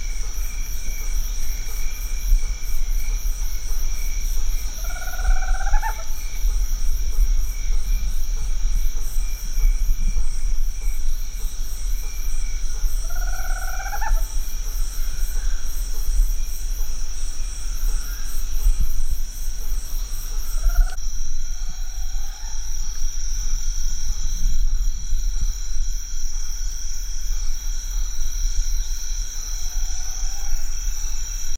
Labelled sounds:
Tropical Screech Owl (Megascops choliba)
- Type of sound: song